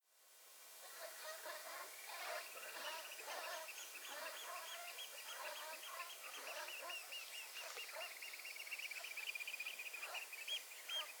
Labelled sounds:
Brant Goose (Branta bernicla)
- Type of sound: alarm call
- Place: Ellemeet, Schouwen-Duiveland, Zeeland, Netherlands
- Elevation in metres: 0
- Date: 2018-02-18 12:00
- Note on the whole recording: fader, noisefilter, highpass filter, de ganzen rustend op het water en reageerden op een hond